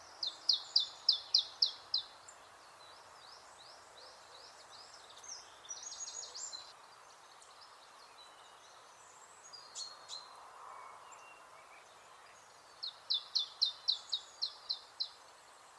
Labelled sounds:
Iberian Chiffchaff (Phylloscopus ibericus)
- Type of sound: song